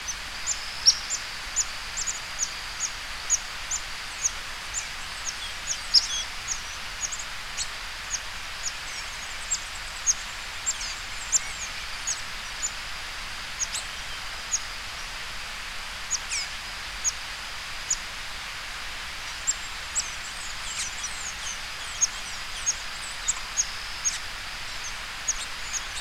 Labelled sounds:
Black Phoebe (Sayornis nigricans)
- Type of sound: song
- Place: San Isidro lodge, Napo, Ecuador
- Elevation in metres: 1800
- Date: 2006-02-13 17:30
- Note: ID certainty 100%. (Archiv. tape 191 side B track 23 seq. B)